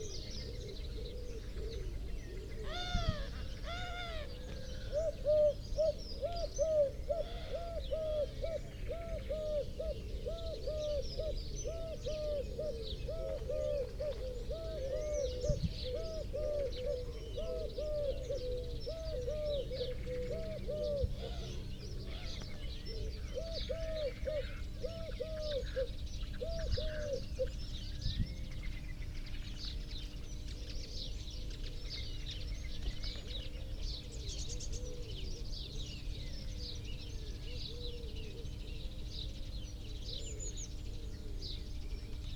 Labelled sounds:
Eurasian Collared Dove (Streptopelia decaocto)
- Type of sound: call
- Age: adult
- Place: Ryedale District, (near Helperthorpe), North Yorkshire, England, United Kingdom
- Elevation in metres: 80
- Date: 2021-03-20 07:24
- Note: Collared dove call ... xlr SASS to Zoom H5 ... unattended extended recording ... background noise